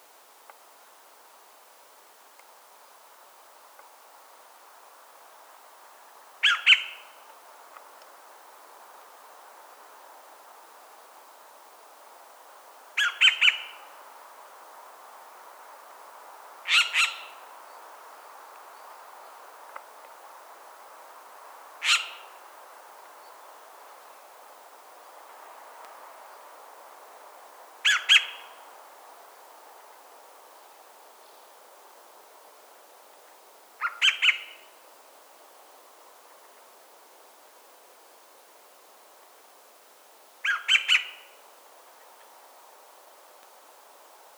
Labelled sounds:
Siberian Jay (Perisoreus infaustus)
- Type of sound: call